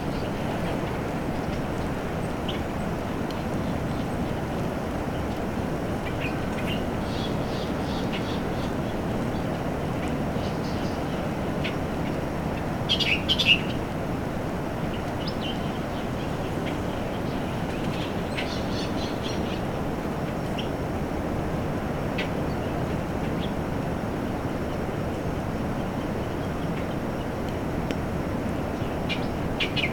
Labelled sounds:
Nauru Reed Warbler (Acrocephalus rehsei)
- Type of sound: song